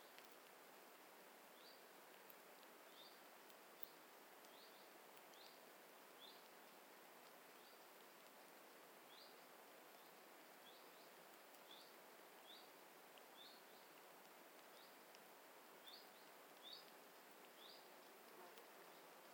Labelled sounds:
Common Chiffchaff (Phylloscopus collybita)
- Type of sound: call